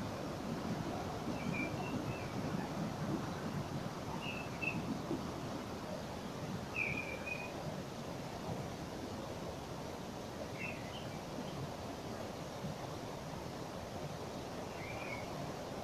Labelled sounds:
Grey-headed Woodpecker (Picus canus)
- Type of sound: drumming